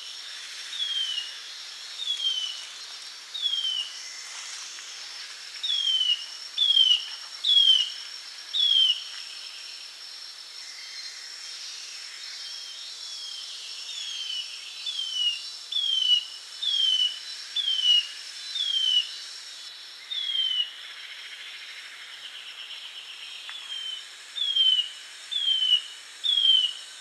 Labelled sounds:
Alagoas Antwren (Myrmotherula snowi)